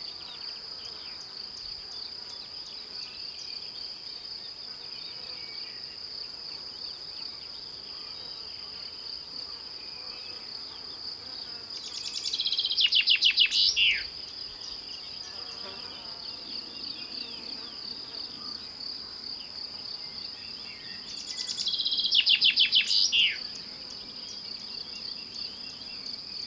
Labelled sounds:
Common Chaffinch (Fringilla coelebs)
- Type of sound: song